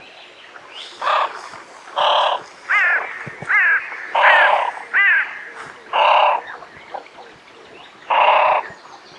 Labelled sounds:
Great Crested Grebe (Podiceps cristatus)
- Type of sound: song
- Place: Zommange, Moselle, Grand Est, France
- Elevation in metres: 220
- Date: 2017-06-04 18:00